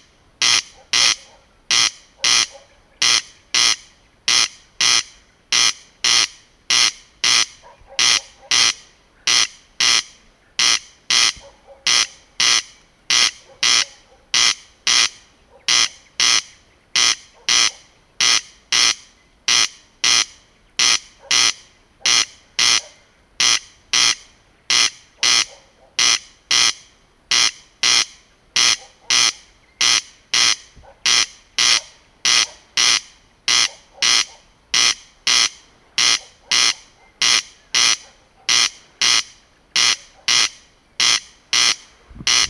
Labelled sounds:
Corn Crake (Crex crex)
- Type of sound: song